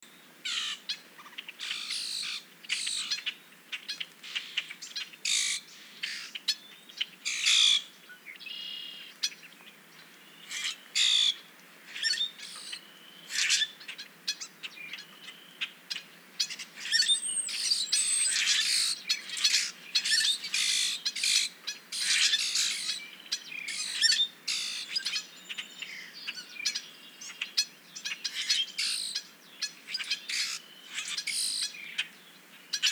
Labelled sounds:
Common Grackle (Quiscalus quiscula)
- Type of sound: call, song
- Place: Prairie Ridge State Natural Area, Jasper County, Illinois, United States
- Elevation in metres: 170
- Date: 2018-03-18 08:03